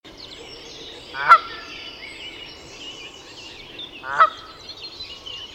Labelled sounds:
Canada Goose (Branta canadensis)
- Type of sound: alarm call
- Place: Geel, Antwerpen, Vlaanderen, Belgium
- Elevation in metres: 20
- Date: 2020-05-02 21:05